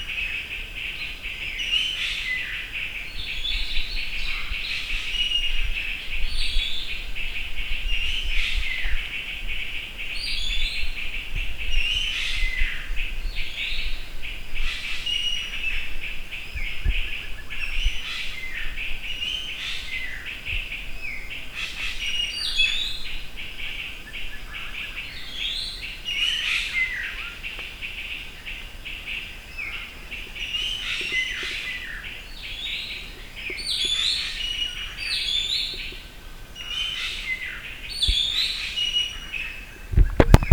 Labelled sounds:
Crow-billed Drongo (Dicrurus annectens)
- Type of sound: call